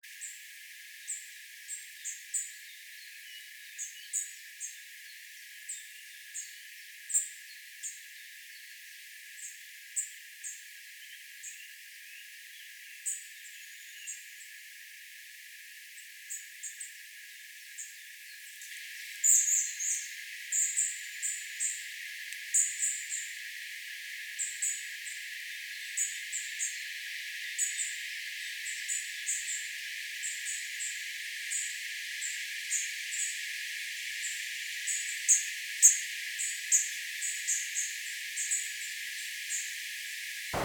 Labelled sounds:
Hawfinch (Coccothraustes coccothraustes)
- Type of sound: call
- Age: juvenile
- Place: Cheboksary, gorod Cheboksary, Республика Чувашская - Чувашия, Russian Federation
- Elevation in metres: 190
- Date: 2014-06-25 12:30